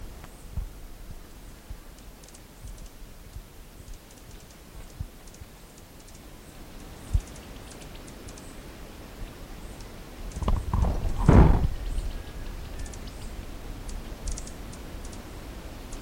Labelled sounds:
Golden-bellied Starfrontlet (Coeligena bonapartei)
- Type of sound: call
- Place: Soatá, Alto Onzaga, Santander, Colombia
- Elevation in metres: 2500
- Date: 2005-10-04 11:20